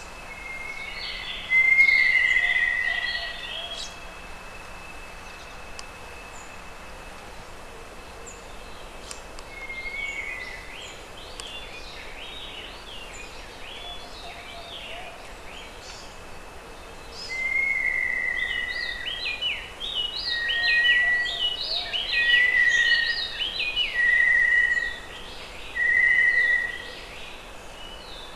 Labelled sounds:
Little Tinamou (Crypturellus soui)
- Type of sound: song